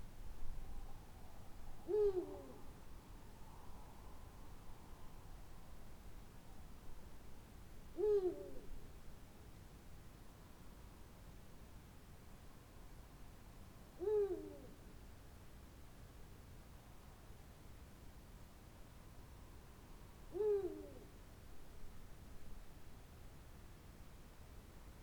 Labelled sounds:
Eurasian Eagle-Owl (Bubo bubo)
- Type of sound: song